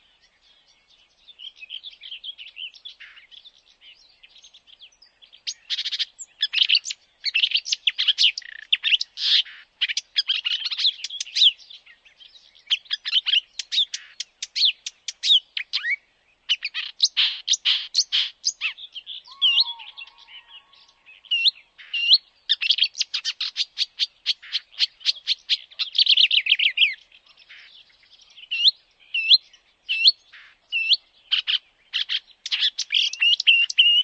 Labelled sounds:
Marsh Warbler (Acrocephalus palustris)